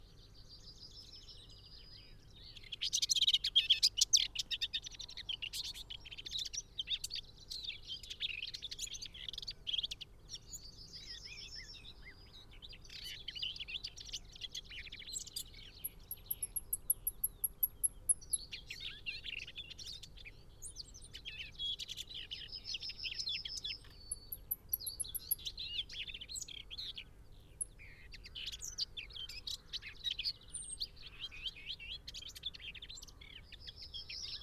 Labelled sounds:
Lesser Whitethroat (Curruca curruca)
- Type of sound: song, subsong
- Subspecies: curruca
- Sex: male
- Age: adult
- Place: Ryedale District, (near Helperthorpe), North Yorkshire, England, United Kingdom
- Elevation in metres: 100
- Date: 2022-04-29 07:05